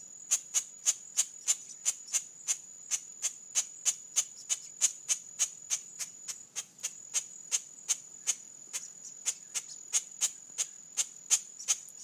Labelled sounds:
Fiji Shrikebill (Clytorhynchus vitiensis)